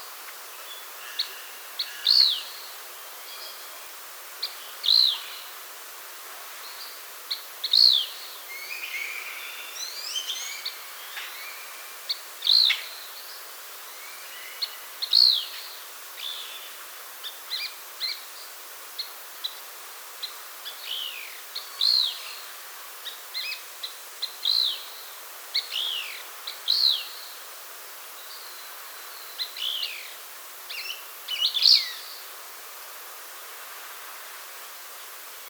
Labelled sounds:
Couch's Kingbird (Tyrannus couchii)